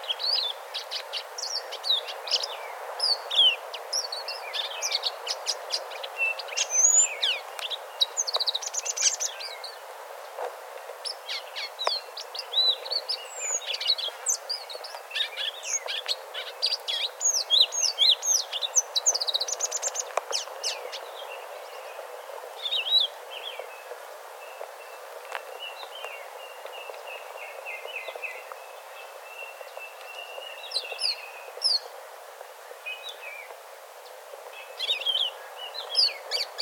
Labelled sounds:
Southern Grosbeak-Canary (Crithagra buchanani)